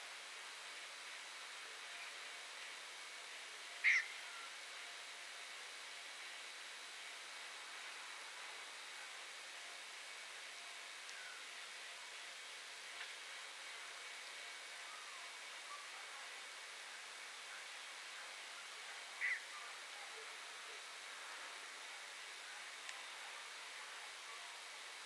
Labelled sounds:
Little Bittern (Ixobrychus minutus)
- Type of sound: nocturnal flight call